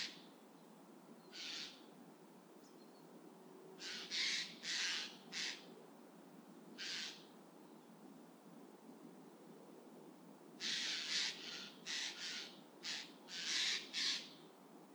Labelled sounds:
Eurasian Jay (Garrulus glandarius)
- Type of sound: alarm call